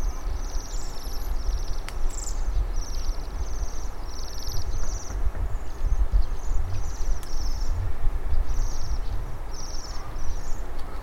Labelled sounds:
Bohemian Waxwing (Bombycilla garrulus)